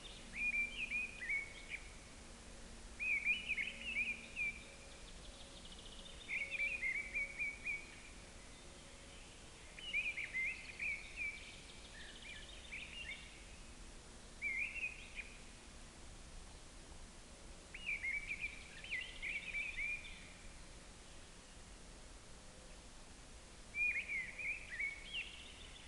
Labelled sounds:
Mistle Thrush (Turdus viscivorus)
- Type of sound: Song
- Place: pian rosada, Italy
- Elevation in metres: 1000
- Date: 2011-05-12